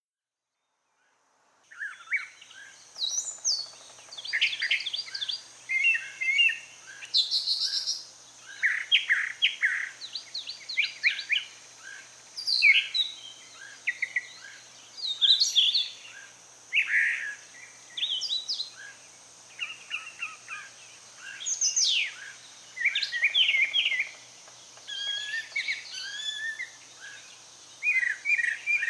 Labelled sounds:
Brown Thrasher (Toxostoma rufum)
- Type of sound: song
- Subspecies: rufum
- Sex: male
- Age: adult
- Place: Skidaway Island, Chatham County, GA USA, United States
- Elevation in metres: 0
- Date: 2020-07-04 08:00
- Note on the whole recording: This file is an extension of one posted this same day of the same bird, from the same location